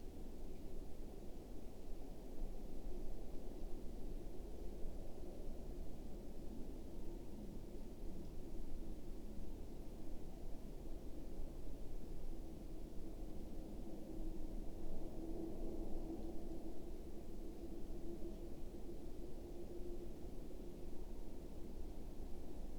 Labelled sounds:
Great Grey Owl (Strix nebulosa)
- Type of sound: song